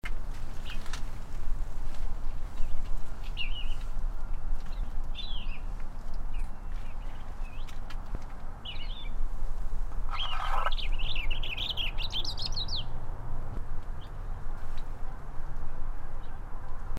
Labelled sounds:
Purple Finch (Haemorhous purpureus)